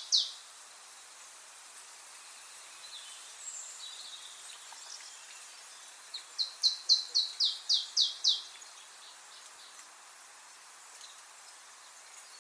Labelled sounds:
Iberian Chiffchaff (Phylloscopus ibericus)
- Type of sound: song